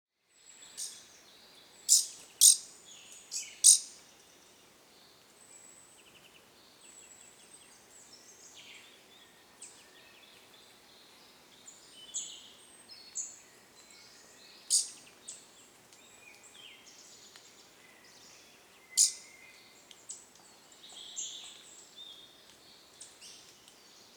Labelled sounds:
Red-breasted Flycatcher (Ficedula parva)
- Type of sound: call
- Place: Ziarat, Golestan Province, Iran
- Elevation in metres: 1000
- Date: 2022-04-26 15:10